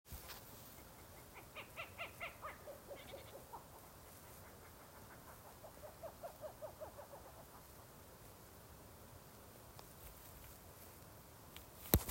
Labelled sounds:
Rufous-legged Owl (Strix rufipes)
- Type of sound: call
- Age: adult
- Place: El Chaltén, Lago Argentino Department, Santa Cruz Province, Argentina
- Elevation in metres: 460
- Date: 2023-12-30 23:30